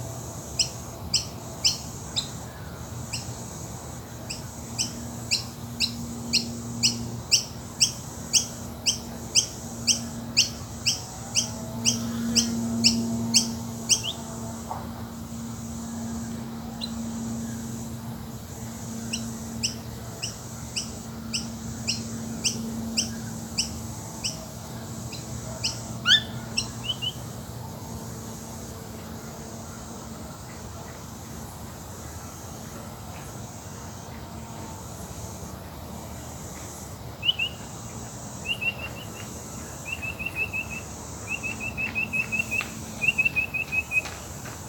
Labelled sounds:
Noisy Miner (Manorina melanocephala)
- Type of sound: begging call
- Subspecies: melanocephala
- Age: juvenile
- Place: Chermside Hills Reserve (near Chermside West), Brisbane City, Queensland, Australia
- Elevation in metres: 40
- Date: 2020-09-22 08:35
- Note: begging call of fully-fledged immature with foraging parent; at 0:14 sec parent calls and silences the immature; parent calls again at 0:16 seconds (? keeping the immature quiet); immature resumes begging at 0:19 secs and is silenced again at 0:26 secs with a very loud call from parent; after more silence the adult starts making a contact call at 0:37 secs